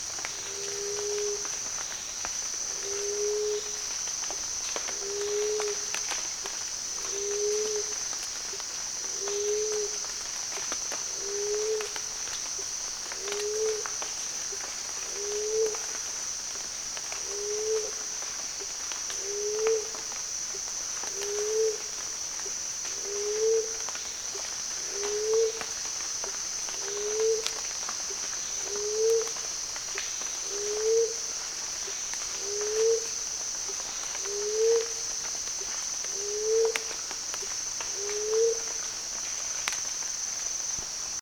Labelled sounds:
Common Emerald Dove (Chalcophaps indica)
- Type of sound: song